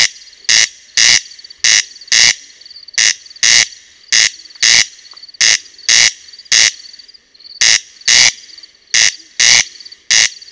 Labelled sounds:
Corn Crake (Crex crex)
- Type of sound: song